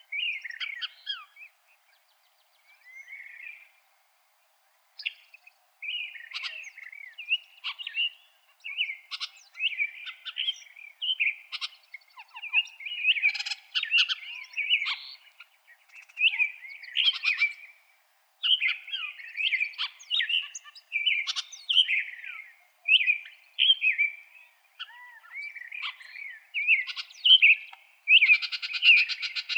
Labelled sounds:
Bullock's Oriole (Icterus bullockii)
- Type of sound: song